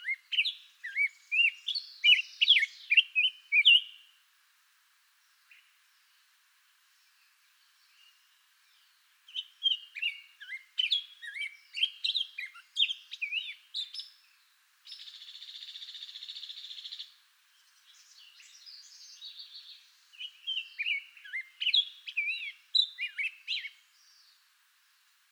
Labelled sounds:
Black-headed Grosbeak (Pheucticus melanocephalus)
- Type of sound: song